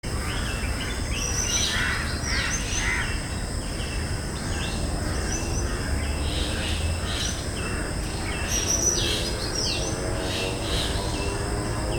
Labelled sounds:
Indian Black-lored Tit (Machlolophus aplonotus)
- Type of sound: call
- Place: Bardez (near Calangute), North Goa, Goa, India
- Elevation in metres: 10
- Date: 2013-11-17 06:00